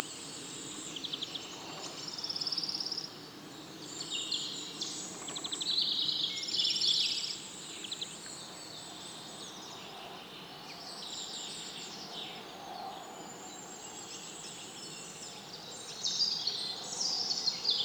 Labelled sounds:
European Greenfinch (Chloris chloris)
- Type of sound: call, song
- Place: Arrondissement de Rambouillet (near Gambaiseuil), Yvelines, Île-de-France, France
- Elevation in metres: 150
- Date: 2023-06-24 08:00